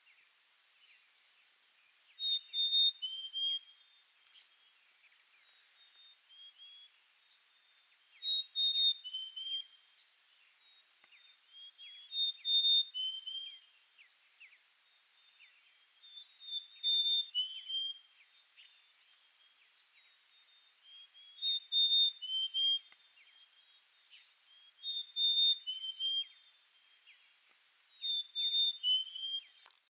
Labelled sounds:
Mountain Chickadee (Poecile gambeli)